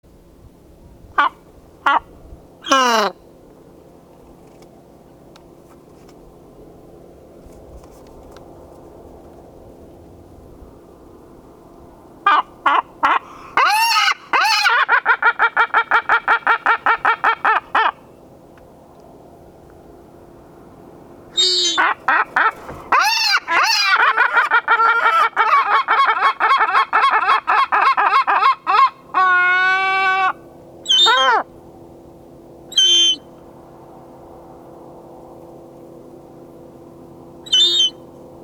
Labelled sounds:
Caspian Gull (Larus cachinnans)
- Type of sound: begging call, call, duet
- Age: adult, juvenile
- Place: Vorotynsky District, Nizhny Novgorod Oblast, Russian Federation
- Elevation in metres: 60
- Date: 2020-08-02 18:30